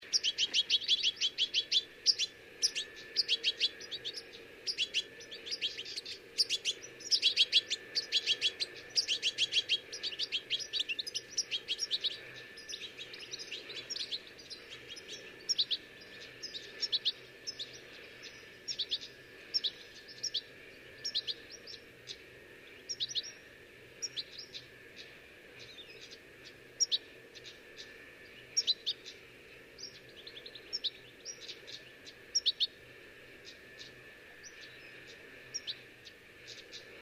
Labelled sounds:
European Goldfinch (Carduelis carduelis)
- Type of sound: call, flight call
- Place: Bellaguarda, Les Garrigues, Catalunya, Spain
- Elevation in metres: 650
- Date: 2015-06-24 10:49